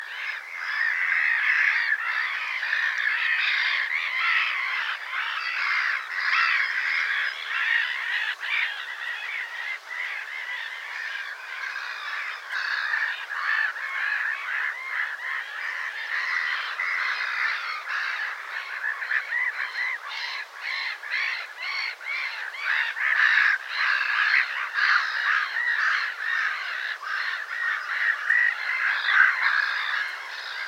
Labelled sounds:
Black-headed Gull (Chroicocephalus ridibundus)
- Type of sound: call, song
- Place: Trøsevatnet, Skånland kommune, Troms, Norway
- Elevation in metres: 70
- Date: 2017-06-28 09:30
- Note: Colony in Store Trøsevatnet